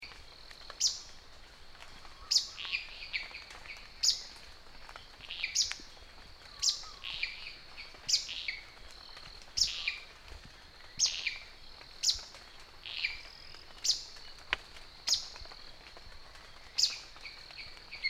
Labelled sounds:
Short-billed Leaftosser (Sclerurus rufigularis)
- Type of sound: call
- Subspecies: rufigularis
- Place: Parauapebas, State of Pará, Brazil
- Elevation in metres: 200
- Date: 2019-09-24 06:30